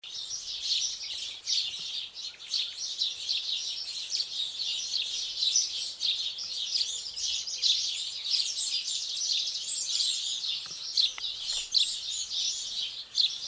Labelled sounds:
House Sparrow (Passer domesticus)
- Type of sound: alarm call, begging call, call, flight call
- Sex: female, male
- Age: juvenile
- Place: cerca del pantano de la minilla, sevilla, andalucía, Spain
- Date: 2016-06-02
- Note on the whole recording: Parte 4 de 31. Una jornada en una colonia de cría de gorrión común ubicada en el puente que cruza un pequeño arroyo en el campo cerca de una explotación de ganado vacuno. Junto a los gorriones se oyen en segundo plano las especies forestales que comparten este hábitat y también el macho residente de ruiseñor común que vive en la orilla del este arroyo. De vez en cuándo algún depredador hace que todas las aves de la zona prorrumpan en llamadas de alarma. Algún mugido esporádico denota la cercanía de las vacas de esta explotación